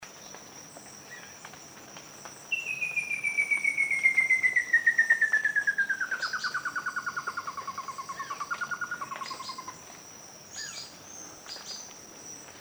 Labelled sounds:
Slaty Bristlefront (Merulaxis ater)
- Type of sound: song
- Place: Ubatuba, SP. Folha Seca, Brazil
- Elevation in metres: 10
- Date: 1999-02-28 08:21